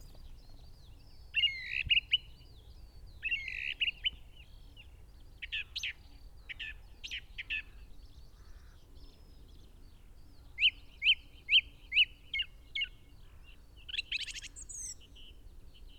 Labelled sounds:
Song Thrush (Turdus philomelos)
- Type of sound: song